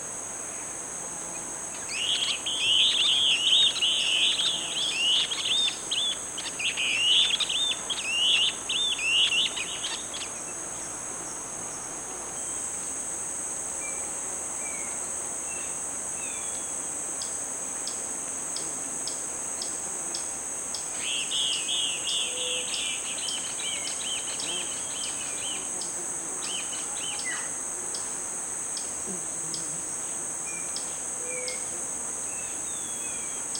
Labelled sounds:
Yellow-bellied Elaenia (Elaenia flavogaster)
- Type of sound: song
- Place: Chigorodó, Antioquia, Colombia
- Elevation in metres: 70
- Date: 2018-03-28 08:30